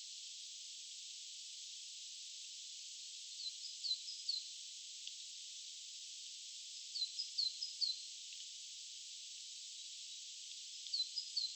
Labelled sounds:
Coal Tit (Periparus ater)
- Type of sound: song